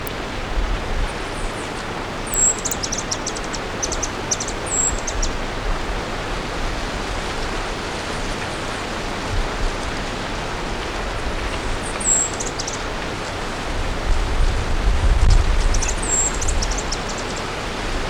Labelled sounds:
Andean Emerald (Uranomitra franciae)
- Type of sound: song
- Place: Bilsa Research Station, Ecuador
- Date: 2002-10-09 15:00
- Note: Perch height 15 m. Distance to mike: 20 m. three bursts of very high-pitched song by single bird. Habitat: Evergreen foothill forest. Ref: EC04B190